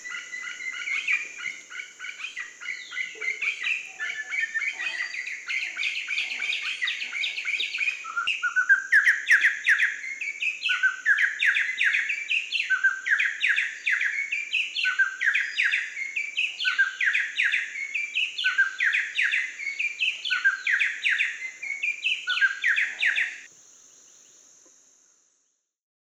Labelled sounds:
Sri Lanka Spurfowl (Galloperdix bicalcarata)
- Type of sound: song
- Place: Kitulgala tea plantations, Sri Lanka
- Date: 2016-03-22 16:30